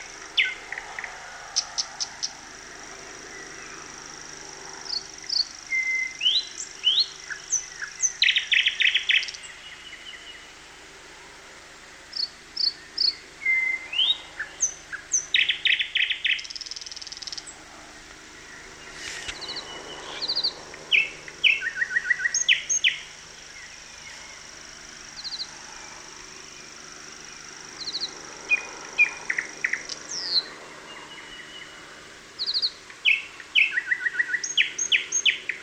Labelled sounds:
Thrush Nightingale (Luscinia luscinia)
- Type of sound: song